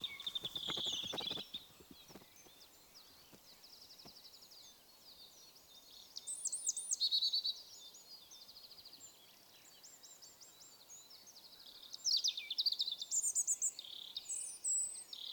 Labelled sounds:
European Robin (Erithacus rubecula)
- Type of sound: song
- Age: adult
- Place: Viborg, Viborg Municipality, Central Denmark Region, Denmark
- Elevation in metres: 10
- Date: 2021-04-15 07:00
- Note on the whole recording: Bird perched in between the branches, halfway up a tree